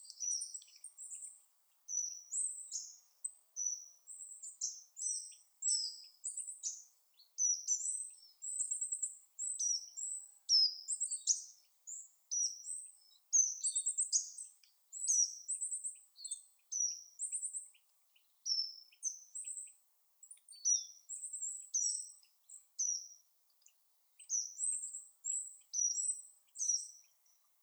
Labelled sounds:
Goldcrest (Regulus regulus)